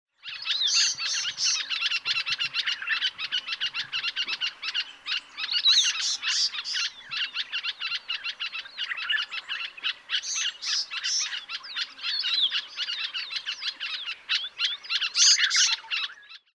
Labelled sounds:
Dark-capped Bulbul (Pycnonotus tricolor)
- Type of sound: call
- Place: Near Lembeni, Kilimanjaro, Tanzania
- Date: 2019-10-31 08:30